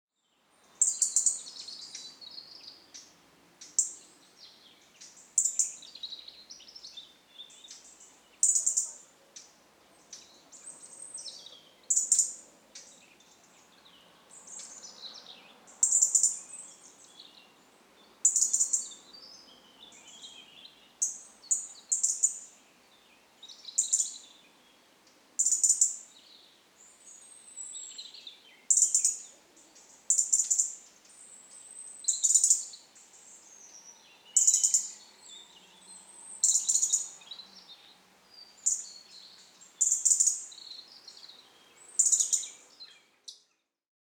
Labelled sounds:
European Robin (Erithacus rubecula)
- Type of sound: call
- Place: L'âne qui vole (near Cordes-sur-Ciel), Tarn, Occitanie, France
- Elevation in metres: 180
- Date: 2022-09-25 12:45
- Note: High-pass filtered. ls-12+ stereo clippy em272